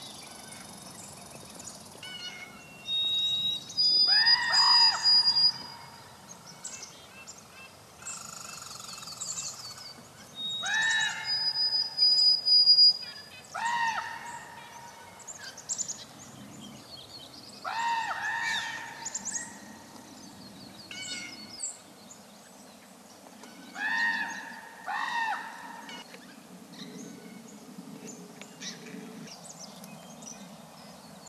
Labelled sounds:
Northern Raven (Corvus corax)